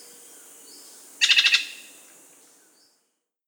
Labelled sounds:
Black-chested Jay (Cyanocorax affinis)
- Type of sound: call
- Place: Achiote, Colón, Panama
- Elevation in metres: 10
- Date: 2019-02-13 10:30